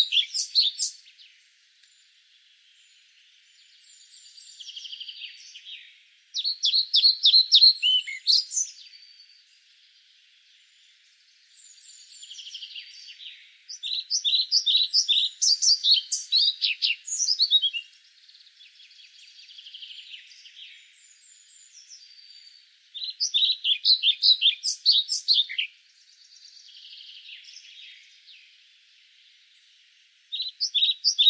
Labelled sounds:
European Pied Flycatcher (Ficedula hypoleuca)
- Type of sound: song